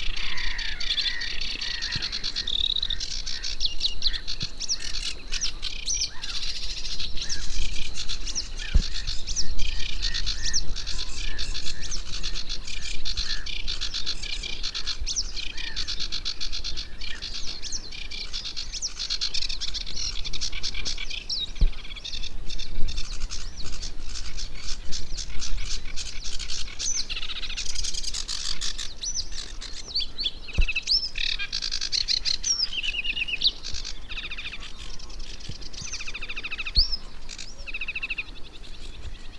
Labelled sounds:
Sedge Warbler (Acrocephalus schoenobaenus)
- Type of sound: song